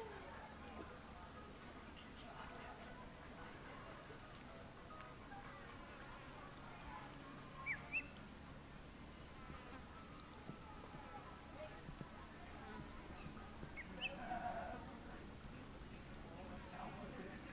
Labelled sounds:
Bristle-thighed Curlew (Numenius tahitiensis)
- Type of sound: call